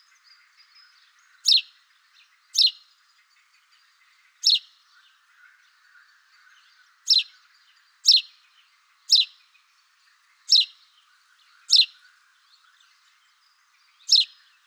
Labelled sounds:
House Sparrow (Passer domesticus)
- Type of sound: call, song
- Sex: male
- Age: adult
- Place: Centre bourg de Petiville (near Petiville), Calvados, Normandie, France
- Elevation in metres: 20
- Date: 2024-04-14 17:06